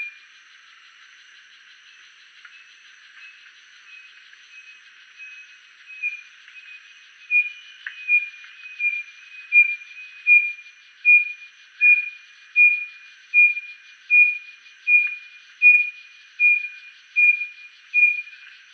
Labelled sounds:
Stripe-breasted Wren (Cantorchilus thoracicus)
- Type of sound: call